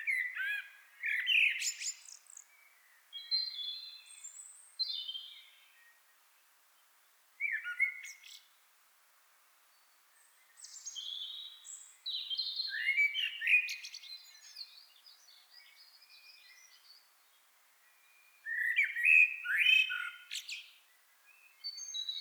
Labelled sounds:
Common Blackbird (Turdus merula)
- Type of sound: dawn song